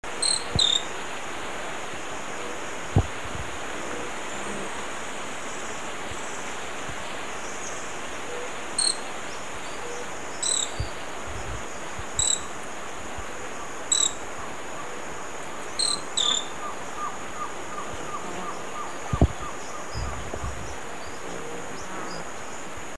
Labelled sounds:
Short-tailed Pygmy Tyrant (Myiornis ecaudatus)
- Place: Caserio Primavera, Cord. Vaquero, San Martin, Peru
- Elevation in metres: 850
- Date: 2005-07-24 00:00